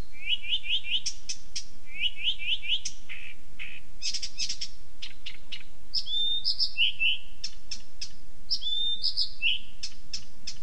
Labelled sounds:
Blyth's Reed Warbler (Acrocephalus dumetorum)
- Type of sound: song